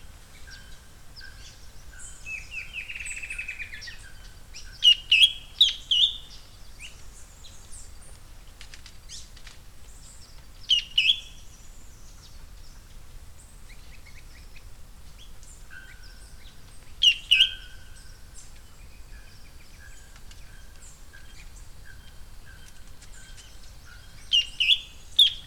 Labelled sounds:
Ferruginous Antbird (Drymophila ferruginea)